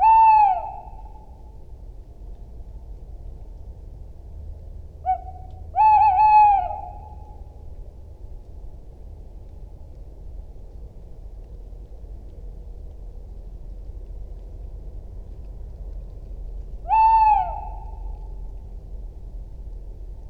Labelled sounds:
Tawny Owl (Strix aluco)
- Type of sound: song